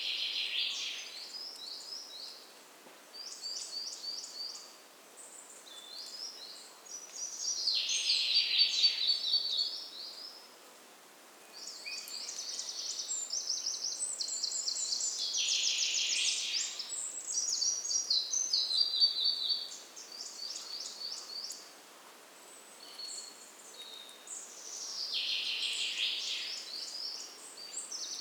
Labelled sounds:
Red-breasted Flycatcher (Ficedula parva)
- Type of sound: song